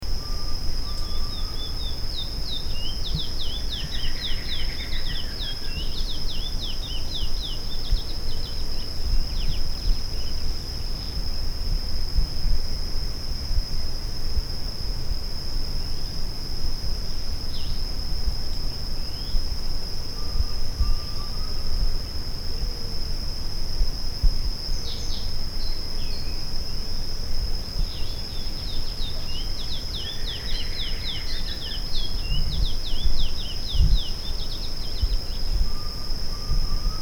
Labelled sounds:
Chestnut-bellied Seed Finch (Sporophila angolensis)
- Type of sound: song
- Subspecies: angolensis
- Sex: male
- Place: Três Lagoas, Mato Grosso do Sul, Brazil
- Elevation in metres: 320
- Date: 2012-11-28 06:30
- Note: FNJV 29997 - Casa da Floresta